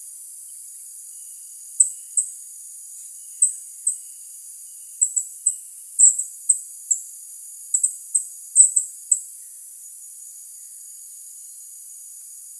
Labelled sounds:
Red-breasted Pygmy Parrot (Micropsitta bruijnii)
- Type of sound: call